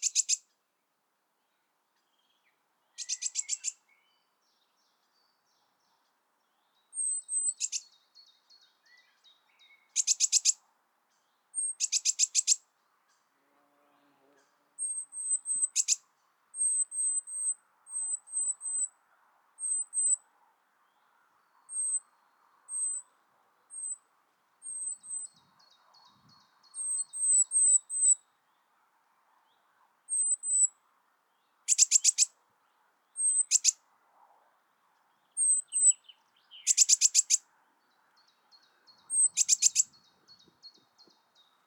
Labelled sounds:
Eurasian Blue Tit (Cyanistes caeruleus)
- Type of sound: call